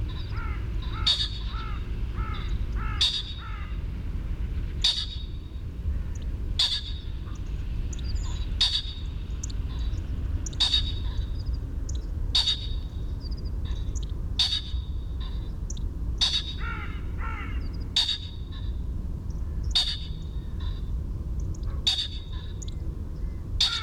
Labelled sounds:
Common Pheasant (Phasianus colchicus)
- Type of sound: call